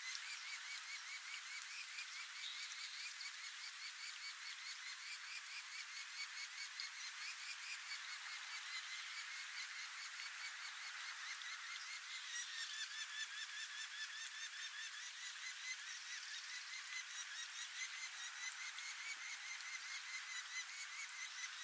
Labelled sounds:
Red-breasted Sapsucker (Sphyrapicus ruber)
- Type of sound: begging call